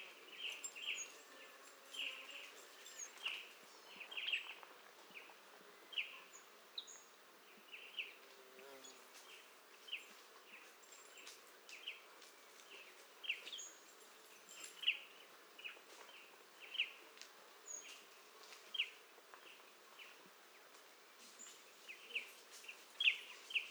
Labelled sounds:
Grey Silky-flycatcher (Ptiliogonys cinereus)
- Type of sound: call